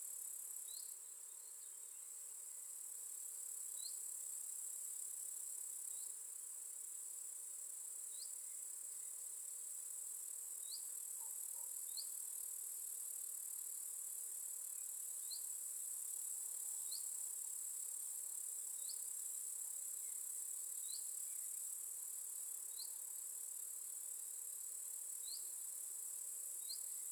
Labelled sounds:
Common Chiffchaff (Phylloscopus collybita)
- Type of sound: call